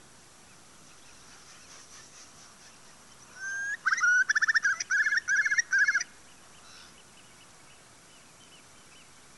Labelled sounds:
Eurasian Curlew (Numenius arquata)
- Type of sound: song
- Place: Ballycotton, County Cork, Ireland
- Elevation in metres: 0
- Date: 2022-07-27 07:00